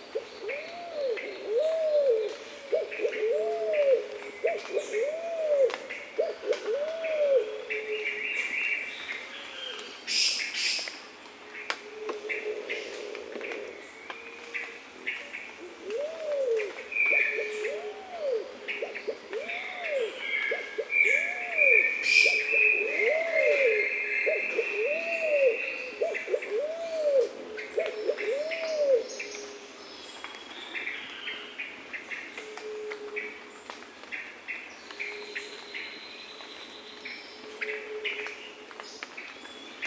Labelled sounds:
Pale-vented Pigeon (Patagioenas cayennensis)